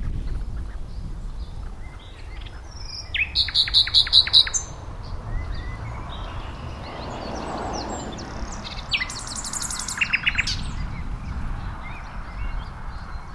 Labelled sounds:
Common Nightingale (Luscinia megarhynchos)
- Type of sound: song